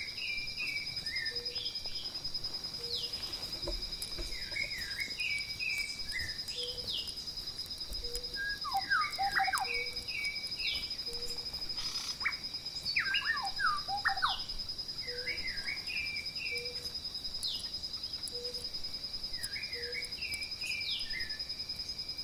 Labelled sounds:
Black-bellied Wren (Pheugopedius fasciatoventris)